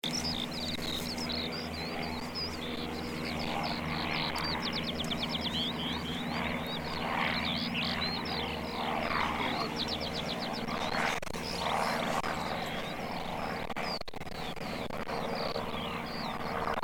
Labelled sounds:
Eurasian Skylark (Alauda arvensis)
- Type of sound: song
- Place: Victoria Airport, North Saanich, Vancouver Island, BC, Canada
- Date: 2013-03-02 11:16